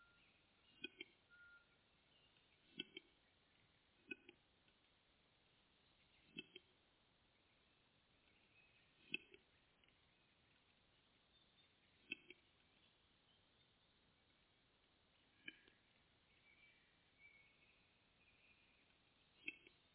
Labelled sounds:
Western Capercaillie (Tetrao urogallus)
- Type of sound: song